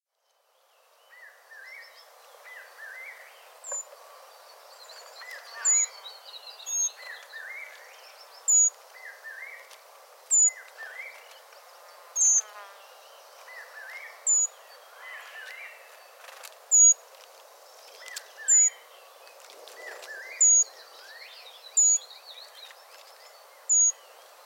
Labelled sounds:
Bar-tailed Treecreeper (Certhia himalayana)
- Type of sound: call
- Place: Mount Victoria, Myanmar
- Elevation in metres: 2500
- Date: 2013-04-14 09:00
- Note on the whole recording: A pair of birds just a couple of metres away foraging on a pine tree in open rhododendron and pine forest. Thin "tsee" call duetted between them. Wingbeats and scratching are clearly audible as the birds forage, but could be confused with nearby camera shutter. Most likely a pair of Assam Laughingthrush in the background